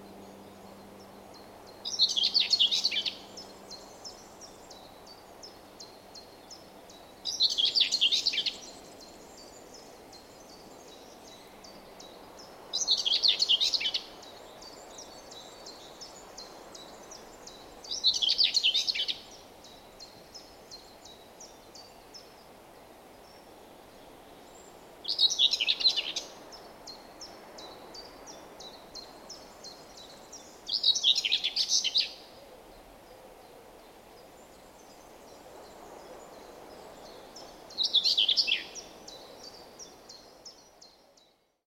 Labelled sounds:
Common Whitethroat (Curruca communis)
- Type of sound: song